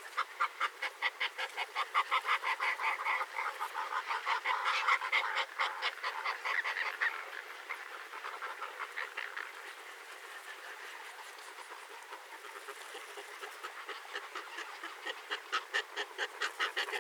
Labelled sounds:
Antarctic Petrel (Thalassoica antarctica)